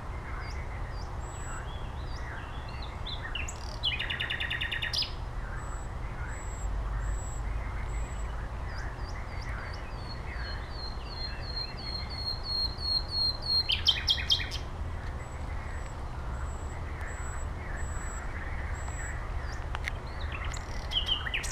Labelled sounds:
Common Nightingale (Luscinia megarhynchos)
- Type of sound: song